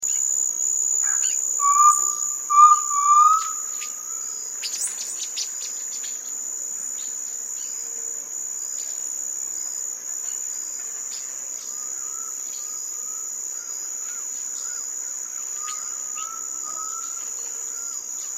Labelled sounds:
Undulated Tinamou (Crypturellus undulatus)
- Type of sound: song
- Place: Miranda, MS. Refúgio da Ilha, Brazil
- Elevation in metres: 110
- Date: 2013-10-10 16:00
- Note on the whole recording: in scrubby dry forest beside approach road to hotel - at least three birds singing